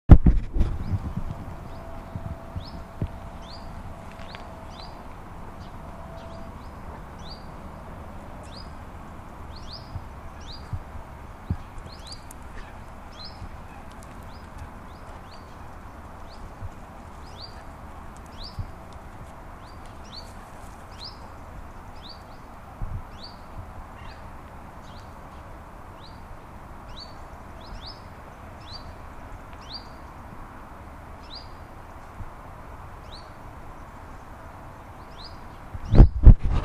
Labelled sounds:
Common Chiffchaff (Phylloscopus collybita)
- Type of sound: call
- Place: parque del alamillo, sevilla, andalucía, Spain
- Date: 2014-11-10